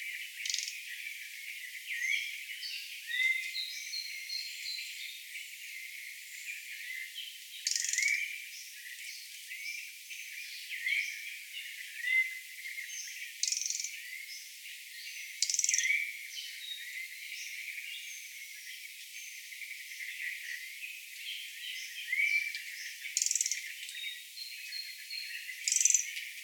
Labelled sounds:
Swynnerton's Robin (Swynnertonia swynnertoni)
- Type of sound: call
- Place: Suni camp, Chita Forest, southern Udzungwa Scarp, Tanzania
- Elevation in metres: 1502
- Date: 2019-07-08 06:45